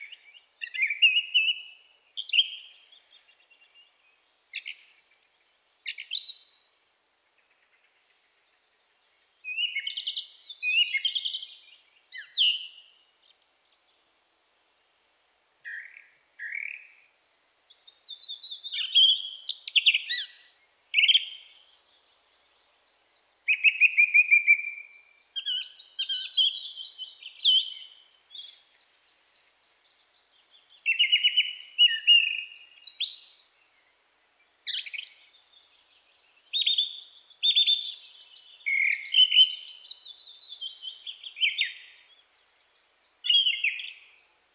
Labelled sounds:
Song Thrush (Turdus philomelos)
- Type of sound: song